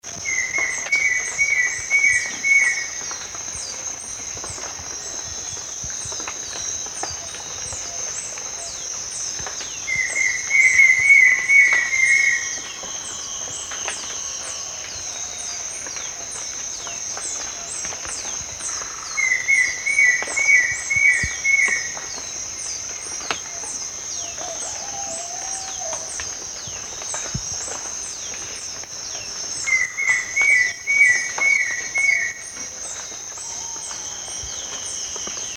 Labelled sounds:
White-shouldered Antbird (Percnostola melanoceps)
- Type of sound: song
- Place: Pastaza: Kapawi area, left bank Río Pastaza, Ecuador
- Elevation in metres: 210
- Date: 1996-10-24 06:15